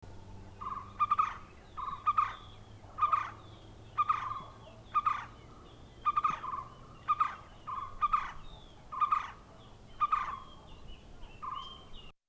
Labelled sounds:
White-cheeked Barbet (Psilopogon viridis)
- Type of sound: song
- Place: Pothumedu, Munnar, Kerala, India
- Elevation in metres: 1600